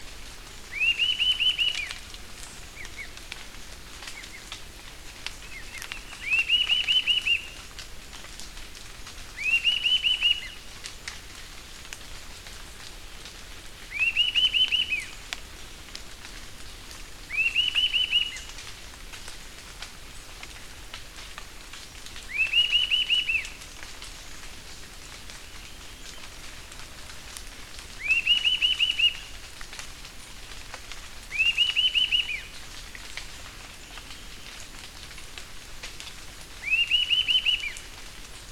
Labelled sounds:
Sibilant Sirystes (Sirystes sibilator)
- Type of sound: song
- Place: Itapoá - Volta Velha, Santa Catarina, Brazil
- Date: 2004-08-10 06:30
- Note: ID certainty 100%. (Archiv. tape 334 side A track 3 seq. A)